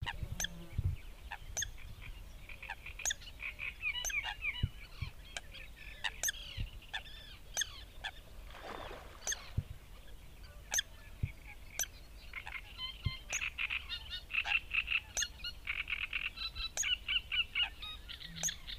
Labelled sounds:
Eurasian Coot (Fulica atra)
- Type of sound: alarm call
- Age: adult
- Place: Gmina Koniecpol (near Okołowice), Częstochowa County, Silesian Voivodeship, Poland
- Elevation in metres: 220
- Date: 2023-06-17 07:00
- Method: in the hand